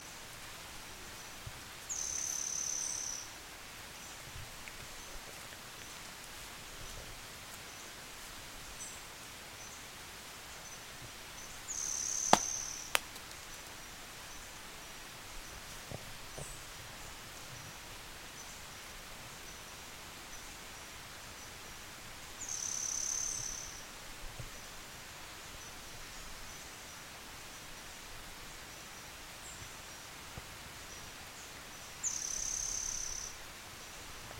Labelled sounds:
White-sided Flowerpiercer (Diglossa albilatera)
- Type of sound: song
- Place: San Sebastián de La Castellana, municipio El Retiro, departamento de Antioquia, Colombia
- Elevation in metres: 2800
- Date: 2014-11-16 08:41